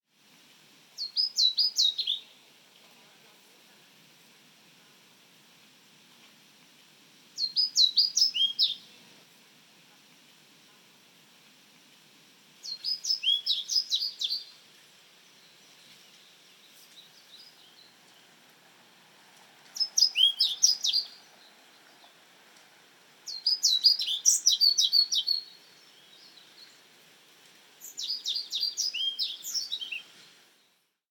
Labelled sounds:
European Pied Flycatcher (Ficedula hypoleuca)
- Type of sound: song
- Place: Västerås Municipality, Västmanlands län, Sweden
- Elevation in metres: 40
- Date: 2022-06-06 11:30